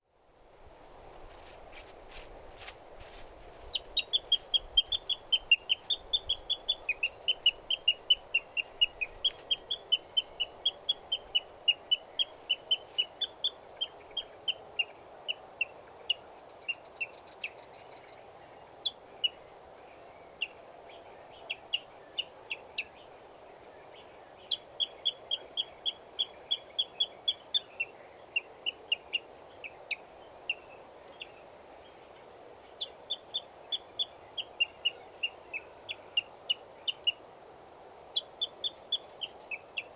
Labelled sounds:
Water Rail (Rallus aquaticus)
- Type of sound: call
- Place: Marjal dels Moros (Sagunt), Valencia, Comunidad Valenciana, Spain
- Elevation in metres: 0
- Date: 2021-01-15 11:11